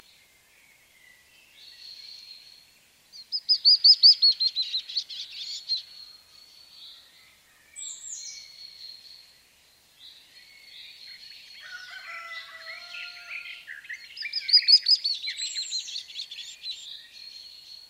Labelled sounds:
Willow Warbler (Phylloscopus trochilus)
- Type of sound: aberrant, song
- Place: Mörkö, Södermanland, Sweden
- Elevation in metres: 0
- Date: 2020-05-15 06:23